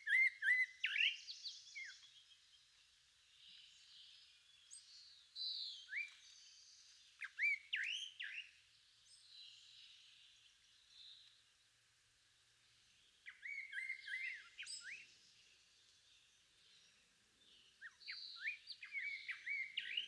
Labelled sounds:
Blue Mockingbird (Melanotis caerulescens)
- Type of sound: song